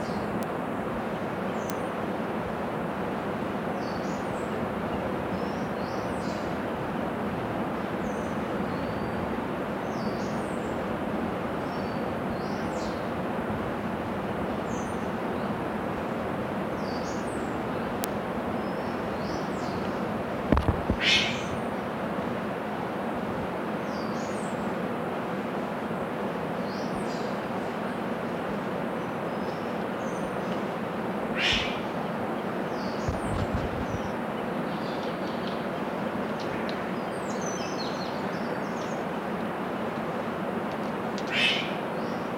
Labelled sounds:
Black-collared Jay (Cyanolyca armillata)
- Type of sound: call